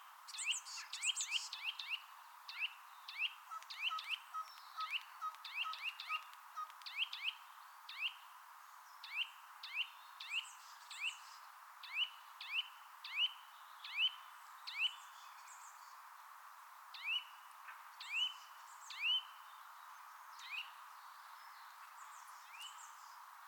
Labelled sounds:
Eurasian Nuthatch (Sitta europaea)
- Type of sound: call